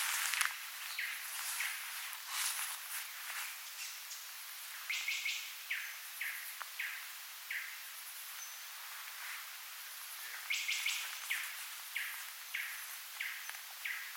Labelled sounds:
Regent Whistler (Pachycephala schlegelii)
- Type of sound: song